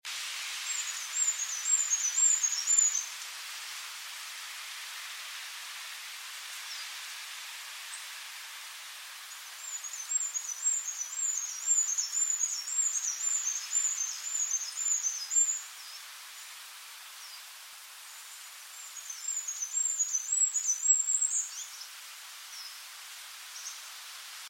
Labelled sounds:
Goldcrest (Regulus regulus)
- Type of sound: song
- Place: Torla, Spain
- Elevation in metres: 0
- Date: 2012-01-05